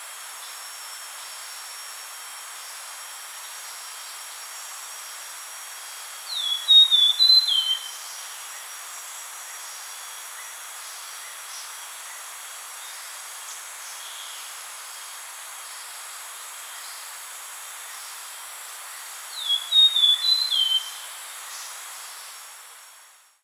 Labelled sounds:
Brown Fulvetta (Alcippe brunneicauda)
- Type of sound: song